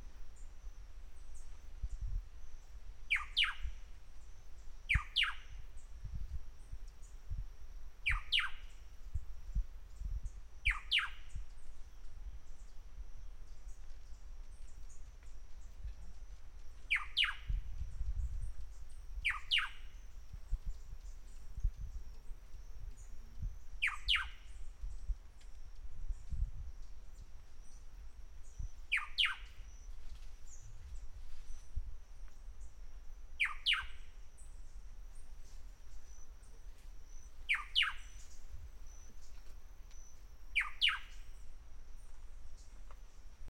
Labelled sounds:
Rosy Thrush-tanager (Rhodinocichla rosea)
- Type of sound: song